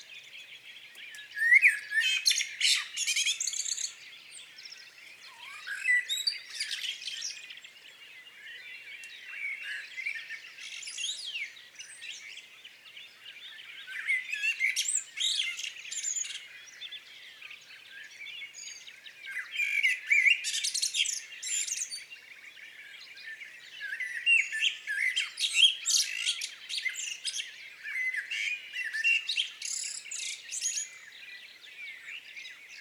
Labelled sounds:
Common Blackbird (Turdus merula)
- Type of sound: song